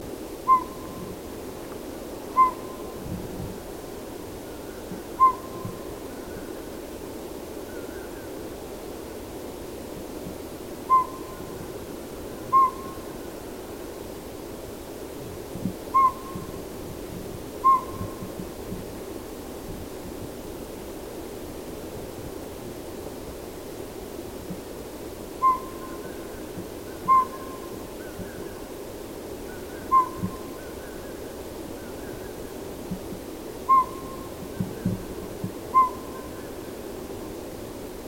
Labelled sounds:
Northern Pygmy Owl (Glaucidium californicum)
- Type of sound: call
- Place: Buckhorn Campground, San Gabriel Mountains, Los Angeles County, California, United States
- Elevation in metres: 2000
- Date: 2016-05-12 20:13
- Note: Recorded in an open forest on a north-facing slope. Vegetation: montane chaparral, Jeffrey pine, white fir, sugar pine, incense cedar, canyon live oak, and white alder. Modifications to the file: cropped. Equipment: Sony PCM-M10, Sennheiser ME62, and a Telinga 22 inch dish